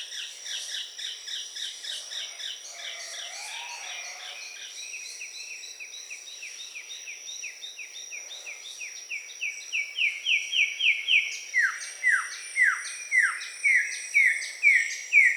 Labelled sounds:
Olive Tanager (Chlorothraupis frenata)
- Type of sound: song